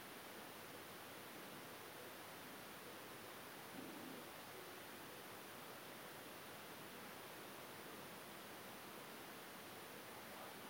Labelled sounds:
Eurasian Eagle-Owl (Bubo bubo)
- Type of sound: song